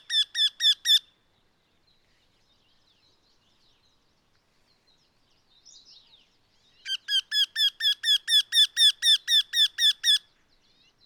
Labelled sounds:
Eurasian Wryneck (Jynx torquilla)
- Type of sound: song